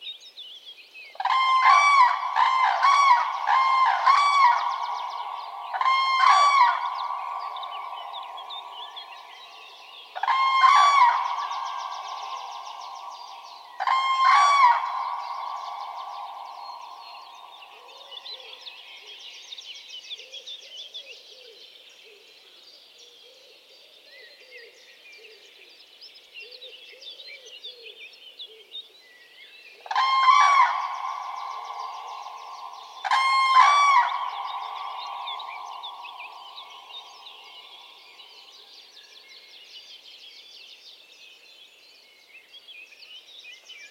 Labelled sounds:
Common Crane (Grus grus)
- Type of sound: song